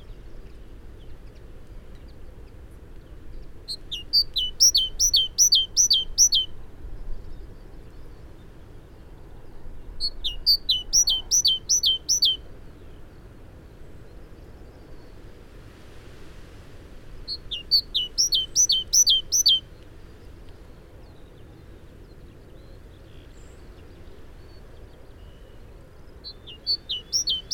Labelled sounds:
Great Tit (Parus major)